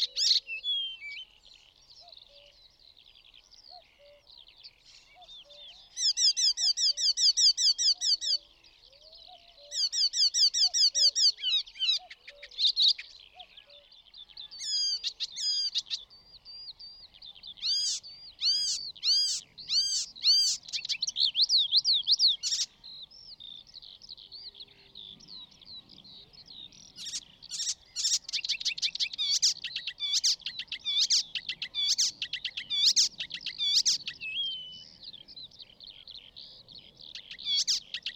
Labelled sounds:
Icterine Warbler (Hippolais icterina)
- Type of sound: song